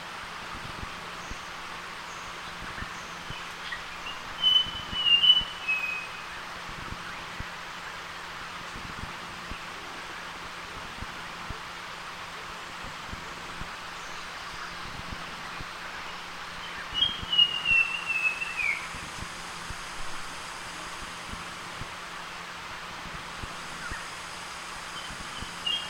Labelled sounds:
Northern Fantail (Rhipidura rufiventris)